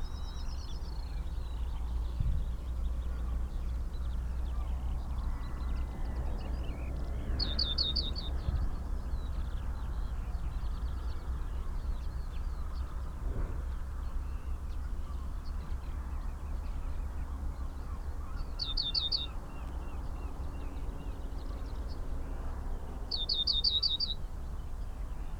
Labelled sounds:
Yellowhammer (Emberiza citrinella)